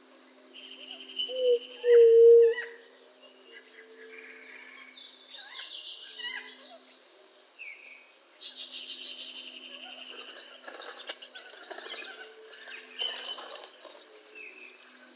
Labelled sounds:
White-tipped Dove (Leptotila verreauxi)
- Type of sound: song